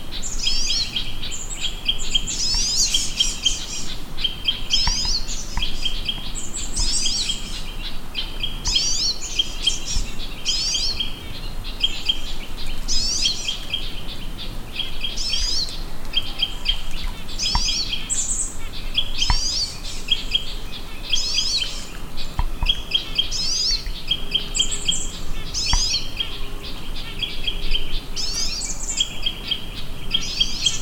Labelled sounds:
Chestnut-backed Chickadee (Poecile rufescens)
- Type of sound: call